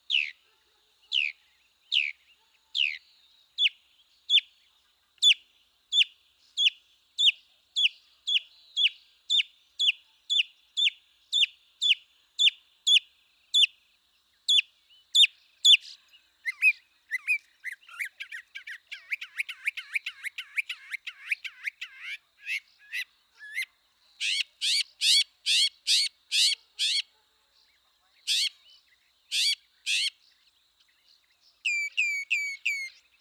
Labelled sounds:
Northern Mockingbird (Mimus polyglottos)